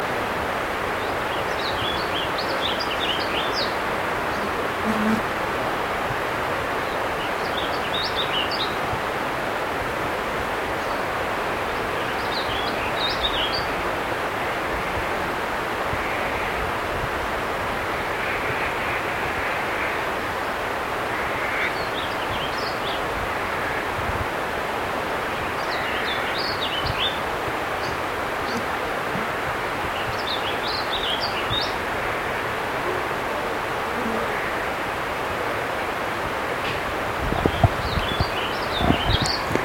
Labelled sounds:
Warbling Vireo (Vireo gilvus)
- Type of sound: song
- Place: Golden Trout Camp, Golden Trout Wildnerness, Inyo County, California, United States
- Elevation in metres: 3100
- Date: 2016-07-16 12:15